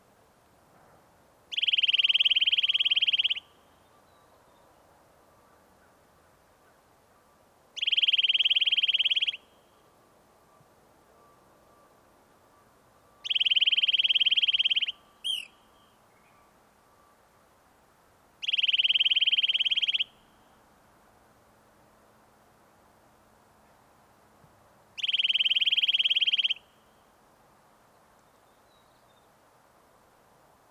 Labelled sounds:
Juniper Titmouse (Baeolophus ridgwayi)
- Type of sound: song
- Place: Grand Canyon Village, Coconino County, Arizona, United States
- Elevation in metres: 2100
- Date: 2015-05-06 06:32
- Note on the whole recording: Bird on edge of canyon along trail of time. Same individual as XC293944 and XC293947. Recorded with Sennheiser ME64 /K6 and Olympus LS-14. Modifications: HPF 1000 Hz with 6 dB roll-off